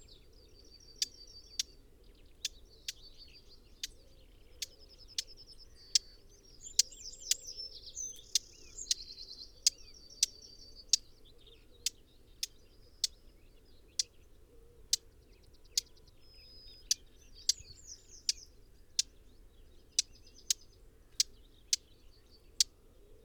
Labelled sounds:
Lesser Whitethroat (Curruca curruca)
- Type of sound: call